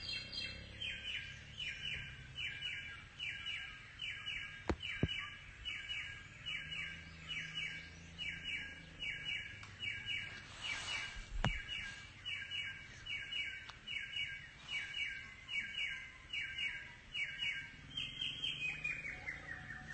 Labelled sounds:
Bare-throated Whistler (Pachycephala nudigula)
- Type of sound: song